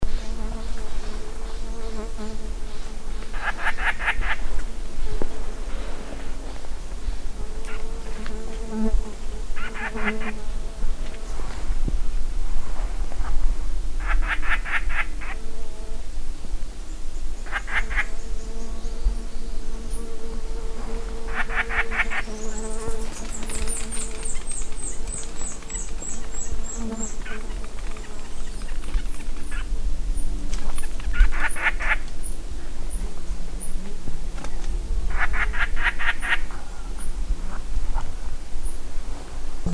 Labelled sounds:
Yellow-billed Cacique (Amblycercus holosericeus)
- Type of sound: call
- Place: PNR Serranía del Peligro, Arcabuco, Colombia
- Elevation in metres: 2700
- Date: 2018-07-11 08:26